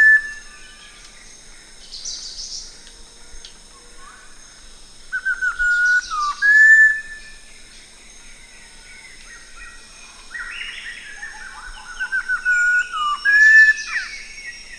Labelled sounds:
Black-throated Wren-Babbler (Turdinus atrigularis)
- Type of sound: song